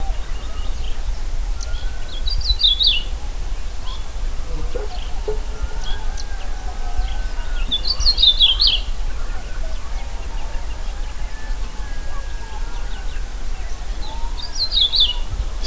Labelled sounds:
Salvadori's Eremomela (Eremomela salvadorii)
- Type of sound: song
- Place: River Valley - Morro de Moco (ANGOLA BIRDING ROUTE), Angola
- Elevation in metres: 1700
- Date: 2021-08-29 07:45